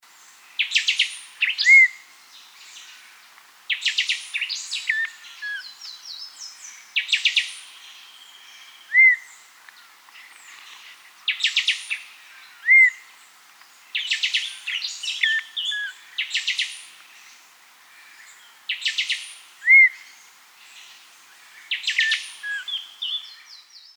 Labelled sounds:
Large-headed Flatbill (Ramphotrigon megacephalum)
- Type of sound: song
- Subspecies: megacephalum
- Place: Intervales State Park. Carmo road, Brazil
- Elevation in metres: 800
- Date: 2002-08-13 07:27
- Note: Montane forest. In dense bamboo